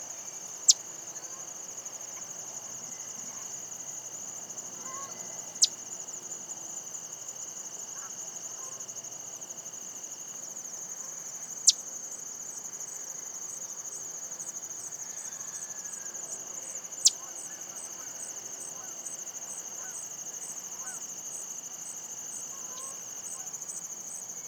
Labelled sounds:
Sedge Wren (Cistothorus stellaris)
- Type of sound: call